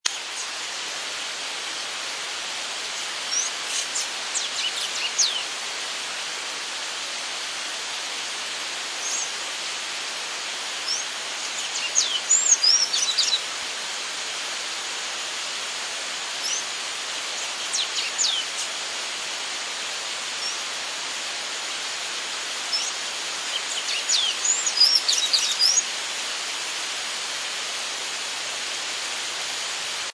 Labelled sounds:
Sayaca Tanager (Thraupis sayaca)
- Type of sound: song
- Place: Itatiaia national Park - Aldeia dos Pássaros, Brazil
- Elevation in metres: 400
- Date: 2007-03-06 13:00